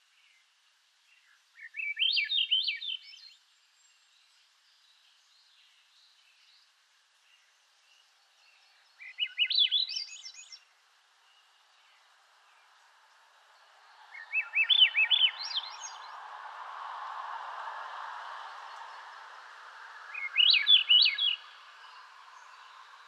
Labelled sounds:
Swainson's Thrush (Catharus ustulatus)
- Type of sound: song